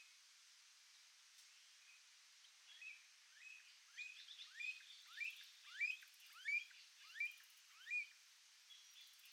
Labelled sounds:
Smooth-billed Ani (Crotophaga ani)
- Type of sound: song
- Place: Parque Ecologico do Tiete, Guarulhos, São Paulo, Brazil
- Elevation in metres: 750
- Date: 2016-11-10 15:20